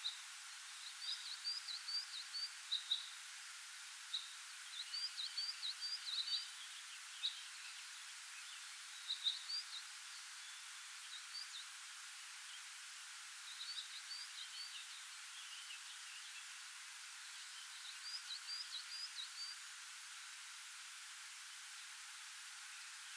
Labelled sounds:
Coal Tit (Periparus ater)
- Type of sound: song